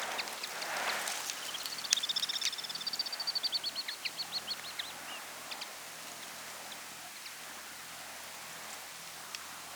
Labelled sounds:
Alpine Swift (Tachymarptis melba)
- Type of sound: flight call
- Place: Port-Vendres, Pyrénées-Orientales, Occitanie, France
- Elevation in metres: 50
- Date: 2018-05-20 06:30